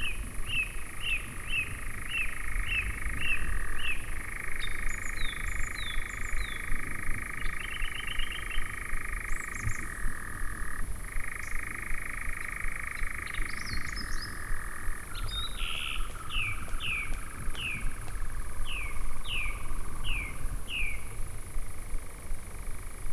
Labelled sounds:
European Nightjar (Caprimulgus europaeus)